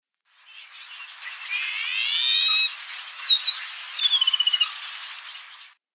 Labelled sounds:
Yellow-hooded Blackbird (Chrysomus icterocephalus)
- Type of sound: song
- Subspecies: bogotensis
- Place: Humedal Laguna del Neuta, Soacha, Cundinamarca, Colombia
- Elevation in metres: 2600
- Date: 2003-05-24
- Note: One song example